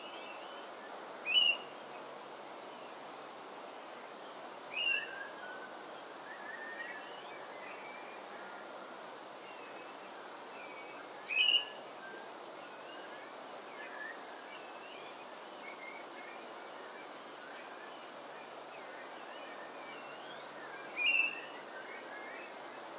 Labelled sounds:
European Golden Plover (Pluvialis apricaria)
- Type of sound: call, flight call, nocturnal flight call
- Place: Knott End-on-Sea, Fylde, Lancashire, England, United Kingdom
- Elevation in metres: 0
- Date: 2018-09-29 01:44